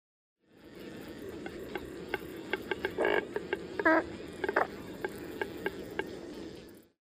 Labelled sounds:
Double-crested Cormorant (Nannopterum auritum)
- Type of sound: call
- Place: Biolab Road, Canaveral National Seashore, Brevard County, Florida, United States
- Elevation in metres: 0
- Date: 2013-08-01 12:00
- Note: from birds perched on posts over water